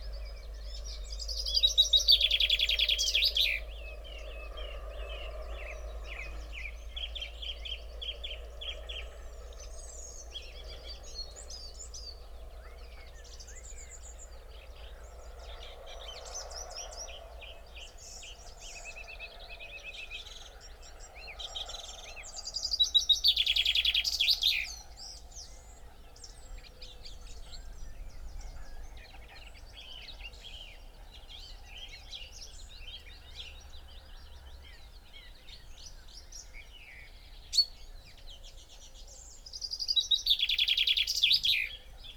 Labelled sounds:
Common Chaffinch (Fringilla coelebs)
- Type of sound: song